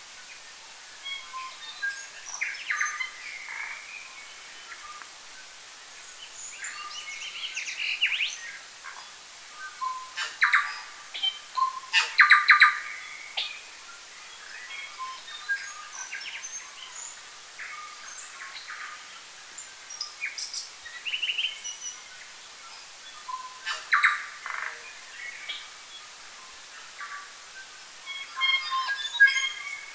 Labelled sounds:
Tui (Prosthemadera novaeseelandiae)
- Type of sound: song